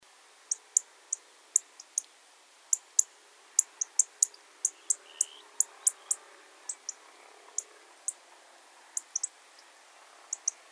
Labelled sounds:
Bay-capped Wren-Spinetail (Spartonoica maluroides)
- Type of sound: call
- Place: 5 km north of Cassino, RS, Brazil
- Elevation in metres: 1
- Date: 2008-08-01 16:24
- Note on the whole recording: At least three birds staying mostly hidden in dense grass at the edge of an estuary. In response to playback of the song